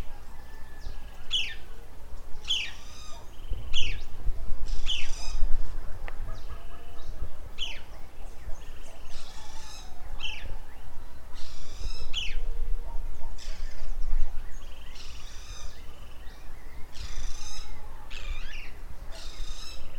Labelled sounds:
Boat-billed Flycatcher (Megarynchus pitangua)